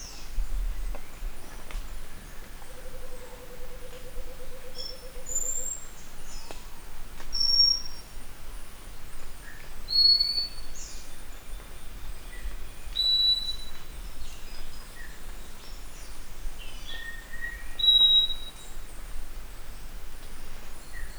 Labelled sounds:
Southern Nightingale-Wren (Microcerculus marginatus)
- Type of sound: song
- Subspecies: marginatus
- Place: Distrito Metropolitano de Quito, Pichincha, Parroquia Nanegalito, Nueva Granada, Hacienda Los Yumbos, Ecuador
- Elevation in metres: 1600
- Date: 2023-10-01 08:15